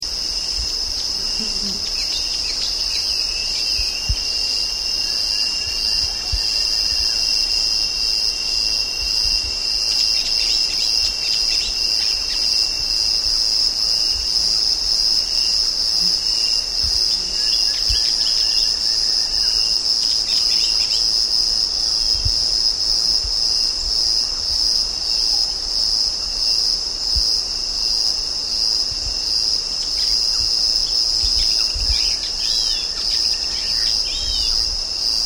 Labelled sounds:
Magpie Tanager (Cissopis leverianus)
- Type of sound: song
- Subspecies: leverianus
- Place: Old rd Cochabamba - V. Tunari, Camp 5; Carrasco NP, Cochabamba, Bolivia
- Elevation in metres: 700
- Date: 1996-09-08 10:25